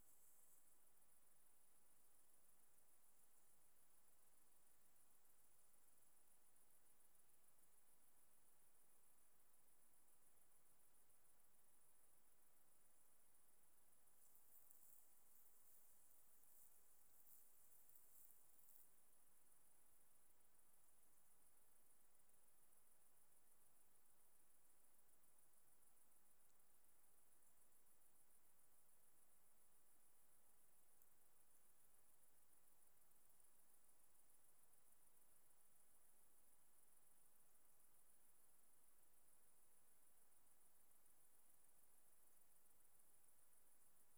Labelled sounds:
Speckled Bush-cricket (Leptophyes punctatissima)
- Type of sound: calling song
- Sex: male
- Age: adult
- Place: Plasmolen Riethorsterweg, Netherlands
- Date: 2020-08-29 20:43